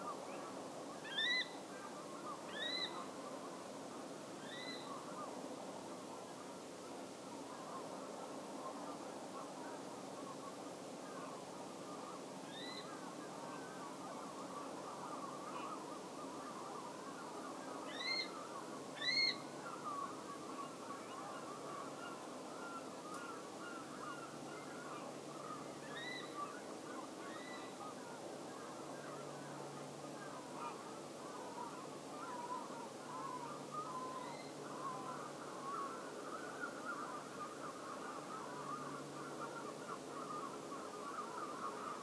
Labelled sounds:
Little Grebe (Tachybaptus ruficollis)
- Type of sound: flight call, nocturnal flight call
- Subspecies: ruficollis
- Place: Knott End-on-Sea, Fylde, Lancashire, England, United Kingdom
- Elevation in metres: 0
- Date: 2018-05-06 03:58